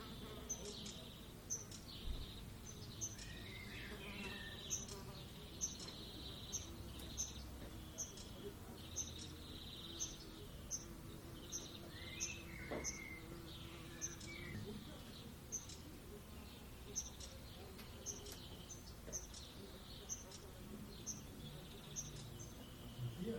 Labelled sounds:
Black Redstart (Phoenicurus ochruros)
- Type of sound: begging call, call
- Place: Region Hannover (near Uetze), Niedersachsen, Germany
- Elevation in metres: 60
- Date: 2021-06-01 14:27